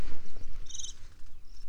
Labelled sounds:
Red-throated Thrush (Turdus ruficollis)
- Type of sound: call, flight call
- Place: Lamaiin Hiid, Saixan-Ovoo, Dundgovi, Mongolia
- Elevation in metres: 1300
- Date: 2023-05-29 05:30